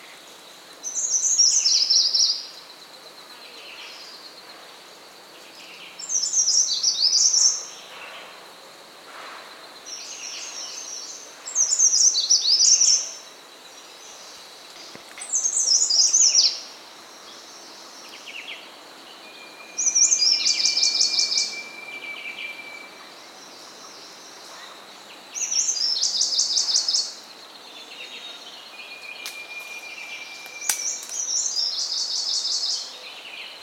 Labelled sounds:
Kloss's Leaf Warbler (Phylloscopus ogilviegranti)
- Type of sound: song
- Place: Ta Nung (near Thành phố Đà Lạt), Thành phố Đà Lạt, Lâm Đồng, Vietnam
- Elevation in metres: 1200
- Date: 2018-03-27 08:45
- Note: In middle storey of broadleaf forest area on slope above the valley